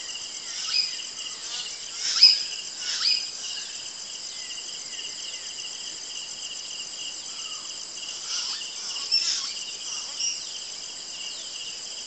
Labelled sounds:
Southern Hill Myna (Gracula indica)
- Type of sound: call